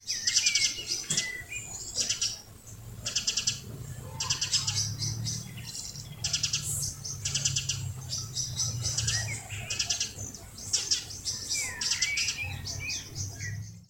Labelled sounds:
Eurasian Tree Sparrow (Passer montanus)
- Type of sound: alarm call
- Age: adult
- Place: Bioglio Fraz.gisetto (near Ceretto), Provincia di Biella, Piemonte, Italy
- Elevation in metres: 480
- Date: 2024-01-27 17:36